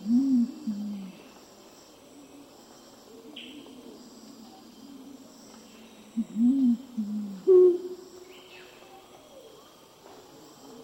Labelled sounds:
Ivory-billed Coucal (Centropus menbeki)
- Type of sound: song